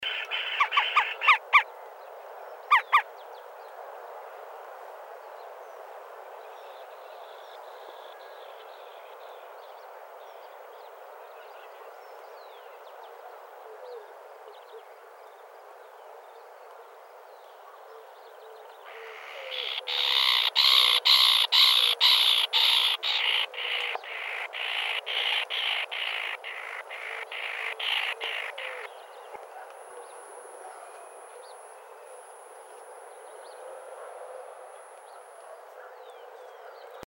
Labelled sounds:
Black Rail (Laterallus jamaicensis)
- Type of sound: call
- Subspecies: murivagans
- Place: Pantanos de Villa, Lima, Lima dept., Peru
- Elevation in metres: 3
- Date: 2010-10-08 16:35
- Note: Response to playback (from recordings of L. j. salinasi from x-c)